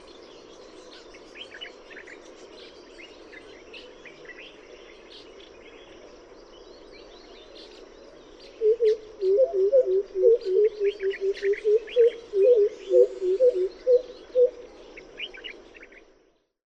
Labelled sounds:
Blue-headed Coucal (Centropus monachus)
- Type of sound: song